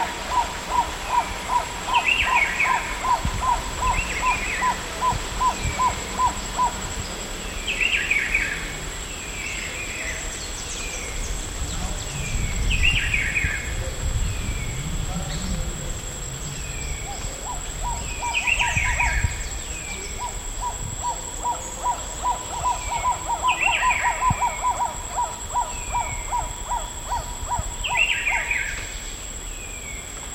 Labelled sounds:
Black-tailed Trogon (Trogon melanurus)
- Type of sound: song